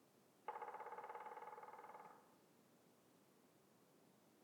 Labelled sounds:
Black Woodpecker (Dryocopus martius)
- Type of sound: drumming
- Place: Stolowe Mts. NP, Gmina Radków (near Radków), Powiat kłodzki, Województwo dolnośląskie, Poland
- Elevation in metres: 650
- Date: 2022-03-02 07:00